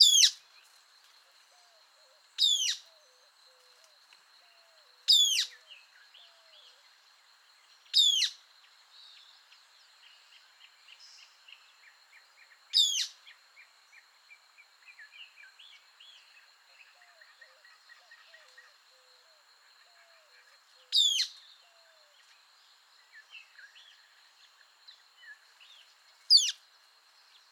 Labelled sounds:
Social Flycatcher (Myiozetetes similis)
- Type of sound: call
- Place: San Pablo Etla, San Pablo Etla, Oaxaca, Mexico
- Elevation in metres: 1700
- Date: 2021-07-06 08:00